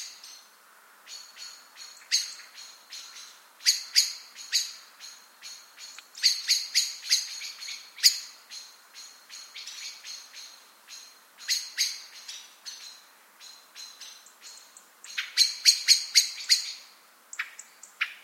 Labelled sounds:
Common Blackbird (Turdus merula)
- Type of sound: call